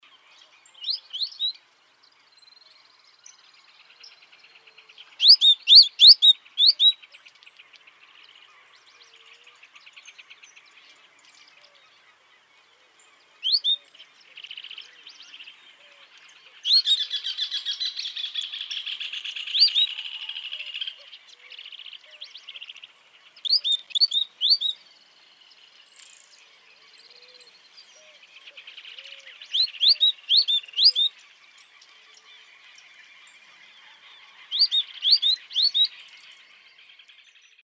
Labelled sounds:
Masked Gnatcatcher (Polioptila dumicola)
- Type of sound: song
- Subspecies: dumicola
- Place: Brazil Barra do Quaraí, Brazil
- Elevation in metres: 50
- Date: 2004-08-26 08:45